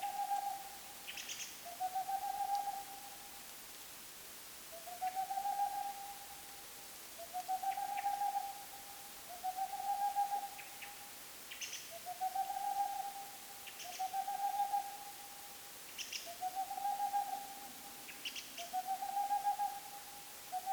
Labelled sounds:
Boreal Owl (Aegolius funereus)